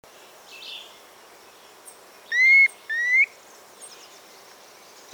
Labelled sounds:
Planalto Tyrannulet (Phyllomyias fasciatus)
- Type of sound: call
- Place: Santa Catarina; near Urubici, Brazil
- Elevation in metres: 850
- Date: 2002-11-28 09:18
- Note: edge of humid sub-montane forest with much bamboo